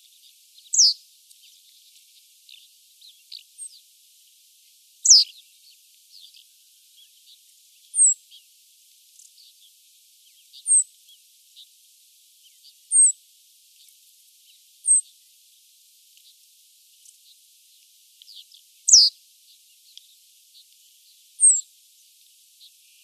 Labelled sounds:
Pallas's Reed Bunting (Emberiza pallasi)